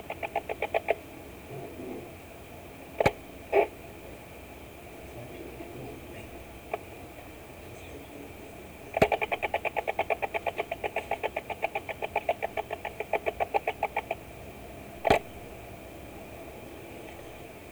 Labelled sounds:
Poecilimon martinae